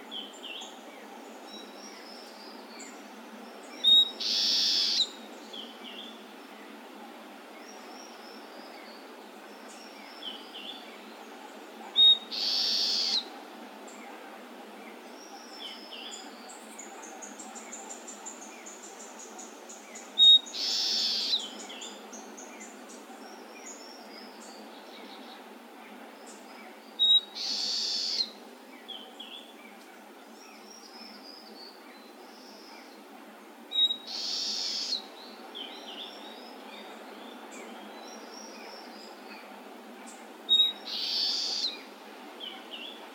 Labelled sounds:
Ochre-rumped Antbird (Drymophila ochropyga)
- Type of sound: song